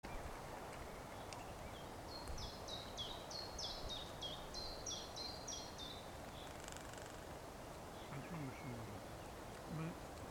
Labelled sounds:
Common Chiffchaff (Phylloscopus collybita)
- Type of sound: song
- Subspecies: abietinus
- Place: Kilemarskiy rayon, Mari El Republic, Russian Federation
- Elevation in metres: 90
- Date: 2018-05-04 17:00